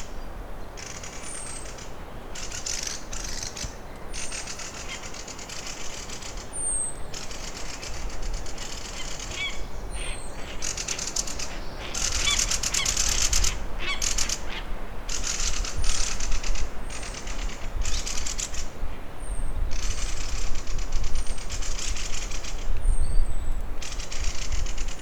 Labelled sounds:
Mistle Thrush (Turdus viscivorus)
- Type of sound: alarm call